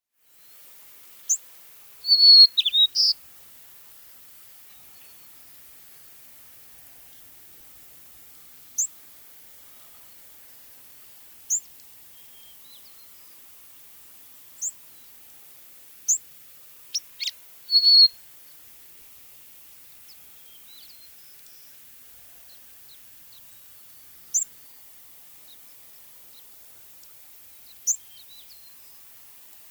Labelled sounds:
White-crowned Sparrow (Zonotrichia leucophrys)
- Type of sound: call, song
- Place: Tijuana Slough NWR, trail from south end of 5th street, Imperial Beach, California, United States
- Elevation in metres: 0
- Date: 2020-12-07 09:11